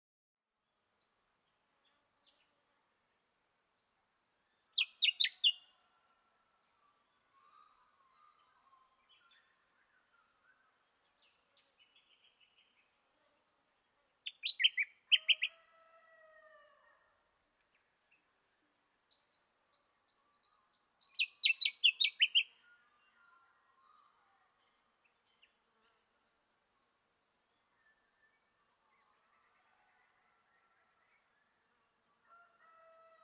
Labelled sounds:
Yellow-faced Honeyeater (Caligavis chrysops)
- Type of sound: dawn song
- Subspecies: chrysops
- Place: Goldie, Macedon Ranges Shire, Victoria, Australia
- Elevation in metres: 550
- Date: 2021-02-11 06:30